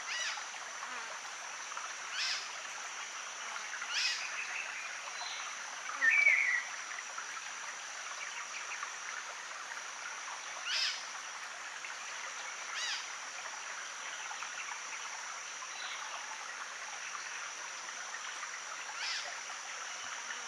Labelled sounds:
Philippine Bulbul (Hypsipetes philippinus)
- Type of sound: song